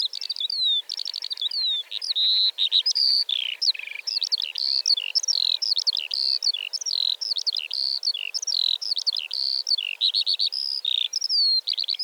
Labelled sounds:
Eurasian Skylark (Alauda arvensis)
- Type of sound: song
- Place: Greifswald, Mecklenburg-Vorpommern, Germany
- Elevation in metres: 0
- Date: 2021-05-30 07:00
- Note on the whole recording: Bird flew in circles higher and higher, then glided downwards; the recording ended when the bird landed in the eadow; Tascam DR-100 MKiii + 40 cm parabola; wav: 48 kHz 24 bit; 2m36s; mp3: 320 kbps; HP 1000Hz 12dB; 2m36s